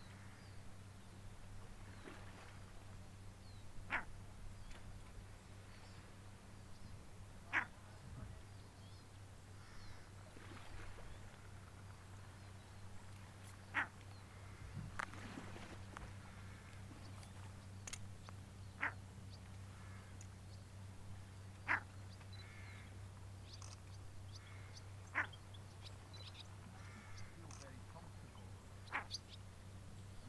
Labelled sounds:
Red-breasted Merganser (Mergus serrator)
- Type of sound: alarm call